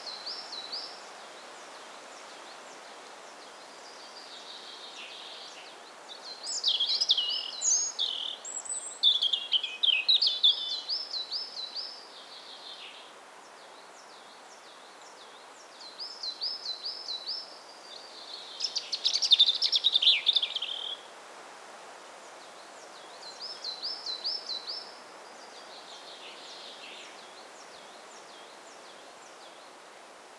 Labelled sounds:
European Robin (Erithacus rubecula)
- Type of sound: song